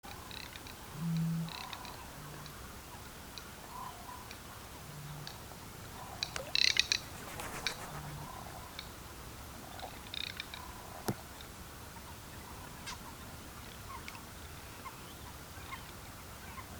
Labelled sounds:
Garganey (Spatula querquedula)
- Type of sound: flight call
- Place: Priyutnoye, Priyutnenskiy rayon, Respublika Kalmykiya, Russian Federation
- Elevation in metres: 20
- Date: 2017-04-14 02:30